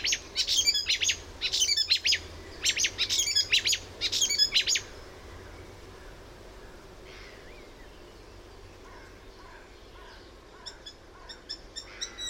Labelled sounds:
Icterine Warbler (Hippolais icterina)
- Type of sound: song